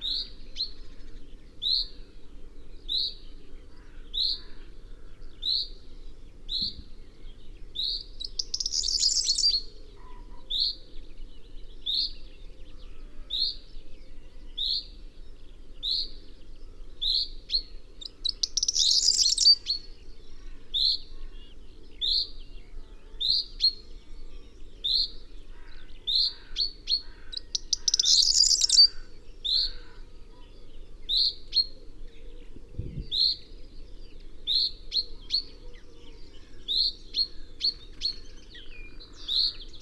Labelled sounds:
Corn Bunting (Emberiza calandra)
- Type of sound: song